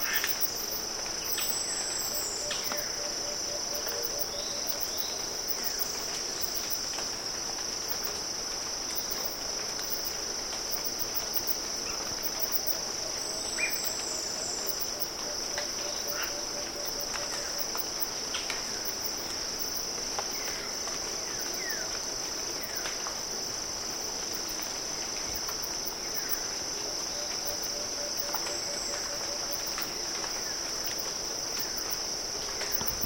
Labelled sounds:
Wattled Broadbill (Sarcophanops steerii)
- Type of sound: call